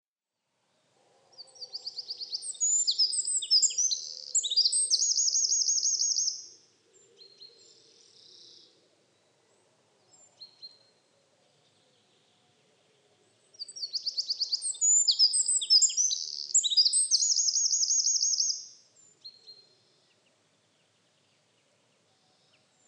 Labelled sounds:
Eurasian Wren (Troglodytes troglodytes)
- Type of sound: song
- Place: Sweden Södra Flänningen, N of Östervåla, Uppland, Sweden
- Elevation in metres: 70
- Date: 2013-04-14 08:30